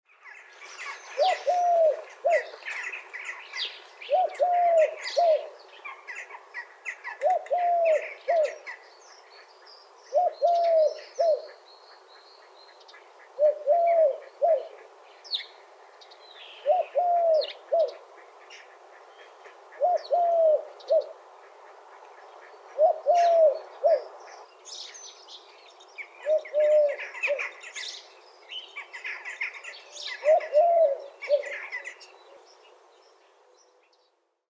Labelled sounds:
Eurasian Collared Dove (Streptopelia decaocto)
- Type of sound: song
- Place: Stompwijksweg/Kniplaan eo. Leidschendam, ZH, Netherlands
- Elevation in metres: -4
- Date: 2014-04-16 08:40